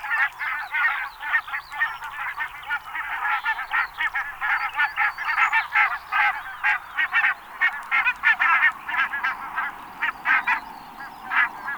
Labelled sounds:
Barnacle Goose (Branta leucopsis)
- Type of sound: flight call